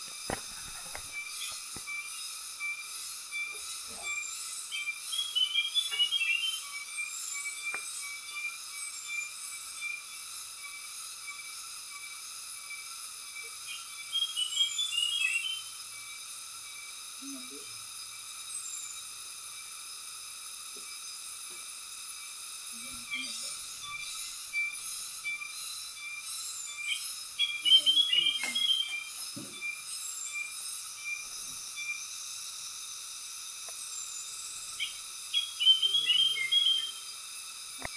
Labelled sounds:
Pygmy Swiftlet (Collocalia troglodytes)
- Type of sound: call
- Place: Sibaliw Research Station Panay, Philippines
- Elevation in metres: 800
- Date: 2018-04-25 16:00
- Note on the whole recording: The exact taxonomy of this bird may be unknown